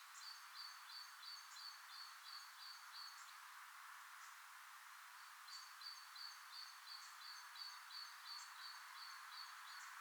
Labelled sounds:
Great Tit (Parus major)
- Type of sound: call
- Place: Rechka Mishiha village at Baikal Ringing Station, Tankhoy, Irkutsk, Russian Federation
- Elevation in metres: 461
- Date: 2018-05-26 06:40